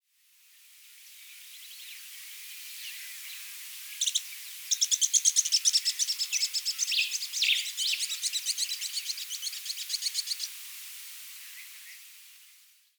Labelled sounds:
Plain-mantled Tit-Spinetail (Leptasthenura aegithaloides)
- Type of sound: call
- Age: adult
- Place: Cerro Manquehue, Chile
- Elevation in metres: 1500
- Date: 2020-09-15 11:00